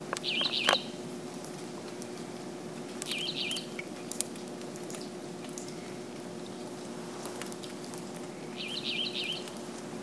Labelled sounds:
Brown Bullfinch (Pyrrhula nipalensis)
- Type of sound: song
- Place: Xiulin Township, Hualien County, Taiwan
- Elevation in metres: 2400
- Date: 2013-05-29 15:30